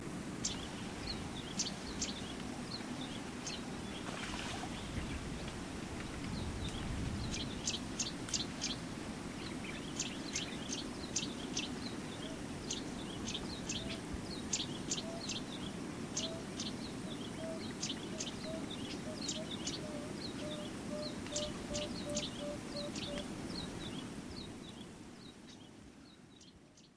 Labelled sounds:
Carmelite Sunbird (Chalcomitra fuliginosa)
- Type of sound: call
- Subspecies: aurea
- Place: Assinie, près foret de N'ganda N'ganda, Sud-Comoé, Ivory Coast
- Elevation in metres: 10
- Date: 2018-07-08 10:00
- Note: Calling while foraging inside a bush in a swampy area